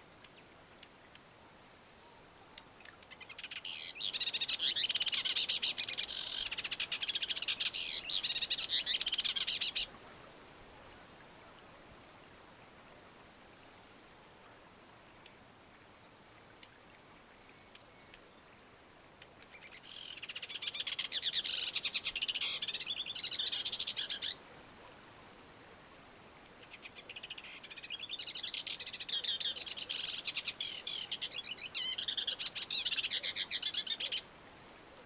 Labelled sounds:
Sykes's Warbler (Iduna rama)
- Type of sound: song